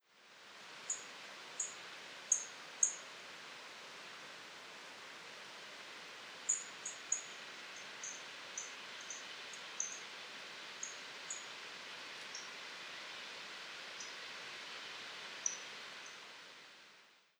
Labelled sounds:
Rustic Bunting (Emberiza rustica)
- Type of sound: call
- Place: Sönnerstgrundet, Umeå, Västerbottens län, Sweden
- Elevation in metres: 0
- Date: 2021-08-29 12:00